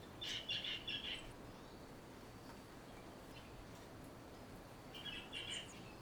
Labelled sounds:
Scaly-headed Parrot (Pionus maximiliani)
- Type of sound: song
- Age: adult
- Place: São Sebastião, Praia da Juréia São Paulo-SP Brasil, Brazil
- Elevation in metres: 10
- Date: 2022-09-26 7:18
- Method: in the hand